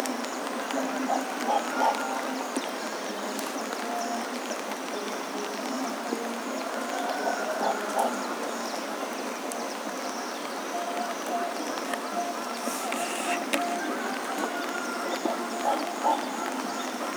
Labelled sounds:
Eastern Plantain-eater (Crinifer zonurus)
- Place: Entebbe, Wakiso, Central Region, Uganda
- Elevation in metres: 1200
- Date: 2023-04-30 15:00